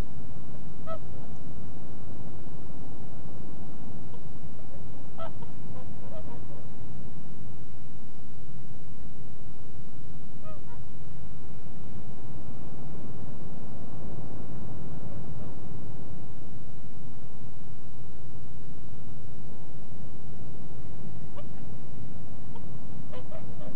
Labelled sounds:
Whooper Swan (Cygnus cygnus)
- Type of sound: nocturnal flight call